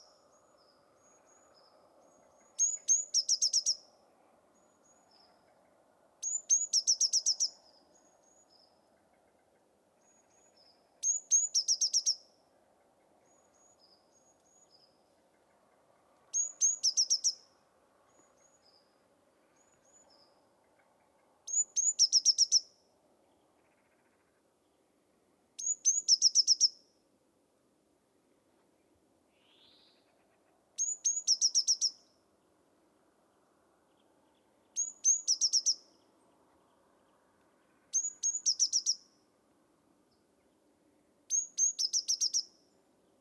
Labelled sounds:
Eurasian Blue Tit (Cyanistes caeruleus)
- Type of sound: song